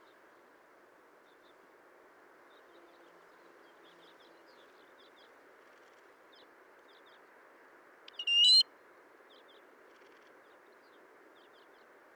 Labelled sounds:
American Golden Plover (Pluvialis dominica)
- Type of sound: alarm call